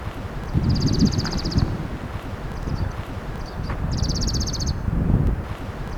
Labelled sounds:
Raimondi's Yellow Finch (Sicalis raimondii)
- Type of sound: song
- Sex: male
- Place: Punta San Pablo, Tacna, Peru
- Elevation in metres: 15
- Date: 2015-10-22 11:30